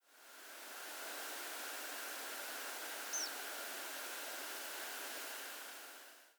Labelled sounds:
Red-throated Pipit (Anthus cervinus)
- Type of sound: call, flight call, nocturnal call
- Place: Tychy Hetmańska (near Tychy), Tychy, śląskie, Poland
- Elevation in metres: 260
- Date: 2019-10-13 02:57